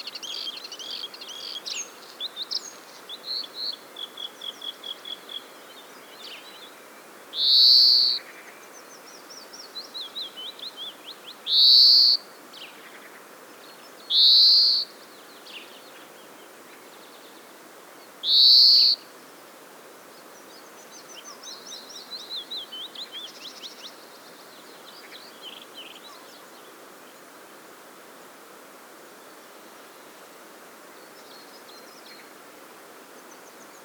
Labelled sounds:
Bluethroat (Luscinia svecica)
- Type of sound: song